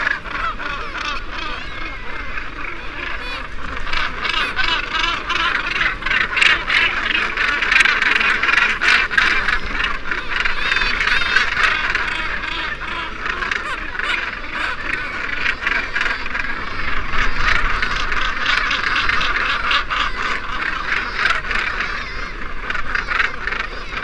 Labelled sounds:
Northern Gannet (Morus bassanus)
- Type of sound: call, flight call
- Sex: female, male
- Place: Bempton Cliffs, Flamborough Head, Northumberland, United Kingdom
- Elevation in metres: 40
- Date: 2009-05-25 06:51
- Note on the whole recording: Gannet soundscape ... not filtered ... parabolic ... sounds from nesting ledges